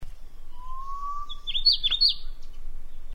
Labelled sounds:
Whistler's Warbler (Phylloscopus whistleri)
- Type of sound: song
- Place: Eaglenest Wildlife Sanctuary, Arunachal Pradesh, India
- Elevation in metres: 2800
- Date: 2011-04-17 16:00